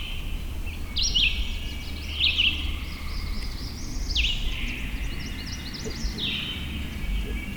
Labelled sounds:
Red-eyed Vireo (Vireo olivaceus)
- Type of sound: song
- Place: Lawrence Woods SNP, United States
- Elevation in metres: 320
- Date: 2018-05-06 12:20
- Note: Natural vocalizations from the boardwalk